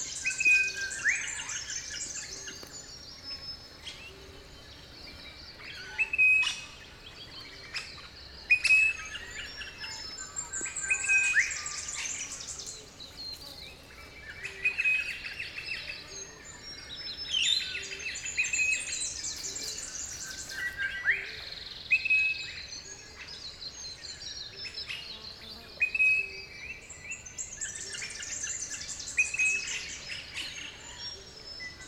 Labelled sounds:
Crimson Rosella (Platycercus elegans)
- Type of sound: call